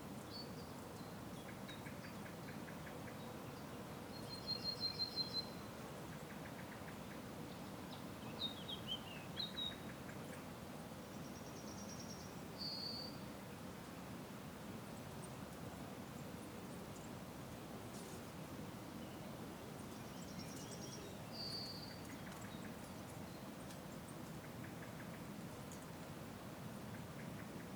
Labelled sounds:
Yellowhammer (Emberiza citrinella)